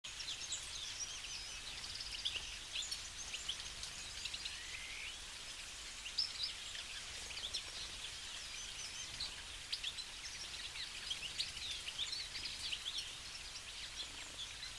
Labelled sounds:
European Goldfinch (Carduelis carduelis)
- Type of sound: call
- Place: arroyo algarbe, hinojos, huelva, andalucía, Spain
- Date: 2015-12-10